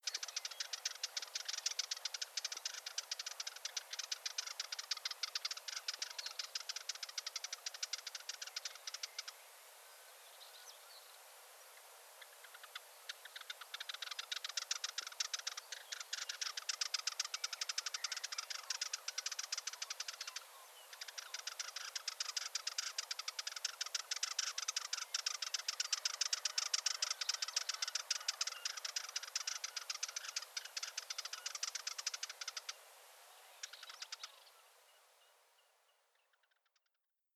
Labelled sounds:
Sardinian Warbler (Curruca melanocephala)
- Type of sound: alarm call
- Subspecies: melanocephala
- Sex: female
- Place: Carloforte, Provincia di Carbonia-Iglesias, Sardegna, Italy
- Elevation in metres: 60
- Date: 2017-05-10 19:00